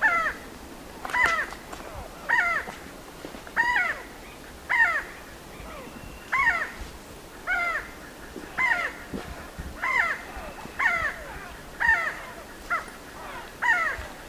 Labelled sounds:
Powerful Woodpecker (Campephilus pollens)
- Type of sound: call